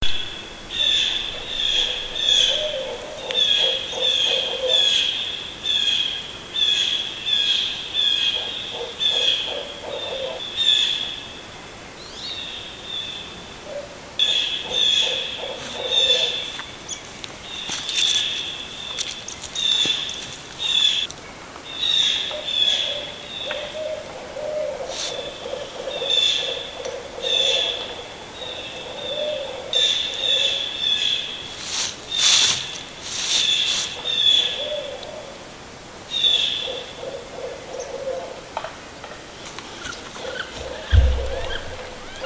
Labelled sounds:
Barred Owl (Strix varia)
- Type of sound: duet
- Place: Dunbar, Marinette County, Wisconsin, United States
- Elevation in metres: 300
- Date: 2021-10-19 08:00